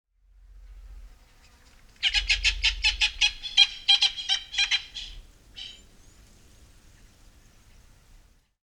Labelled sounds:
Natal Spurfowl (Pternistis natalensis)
- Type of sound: call
- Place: Northern Tuli Game Reserve, Botswana
- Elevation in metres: 550
- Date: 2023-09-09 19:00